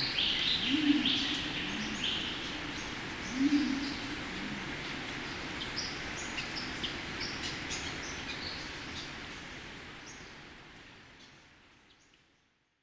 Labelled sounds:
White-headed Pigeon (Columba leucomela)
- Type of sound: call